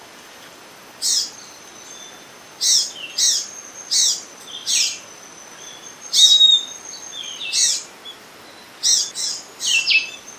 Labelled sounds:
Red-legged Honeycreeper (Cyanerpes cyaneus)
- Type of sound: call
- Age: adult
- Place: Maceió, Maceió, State of Alagoas, Brazil
- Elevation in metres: 60
- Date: 2022-01-08 7:40